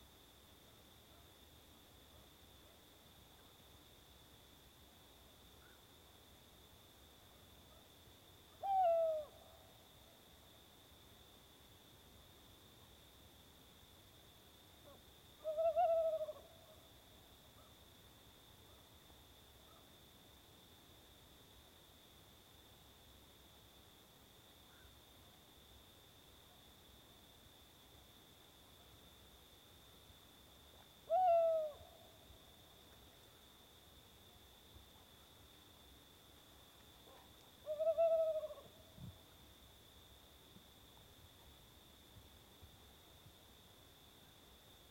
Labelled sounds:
Tawny Owl (Strix aluco)
- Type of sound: song